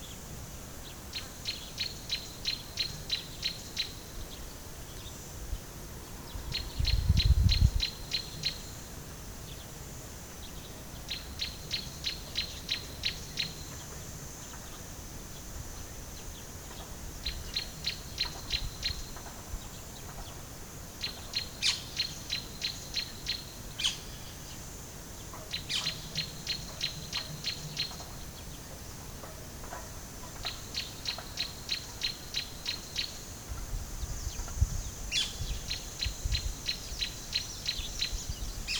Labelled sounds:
Green-backed Camaroptera (Camaroptera brachyura)
- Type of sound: song